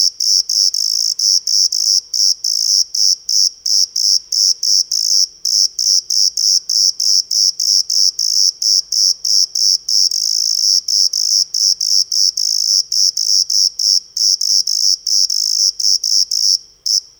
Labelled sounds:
Eumodicogryllus bordigalensis
- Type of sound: calling song